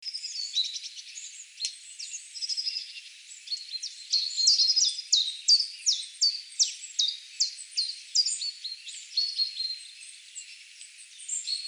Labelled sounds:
Dunnock (Prunella modularis)
- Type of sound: flight call
- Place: Augsburg, Haunstetten-Ost, Siebentischwald, Germany
- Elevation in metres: 500
- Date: 2016-09-24 09:30